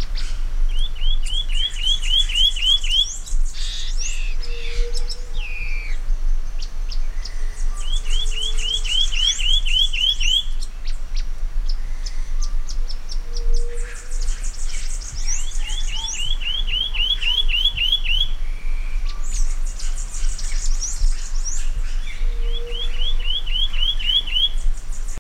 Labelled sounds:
Lemon-chested Greenlet (Hylophilus thoracicus)